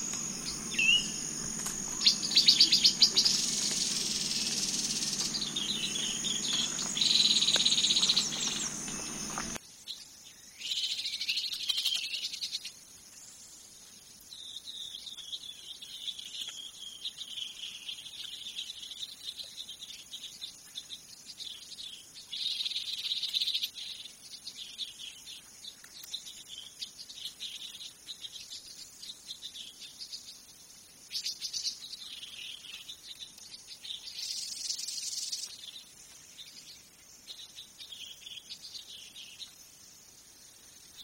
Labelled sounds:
Grey-headed Babbler (Stachyris poliocephala)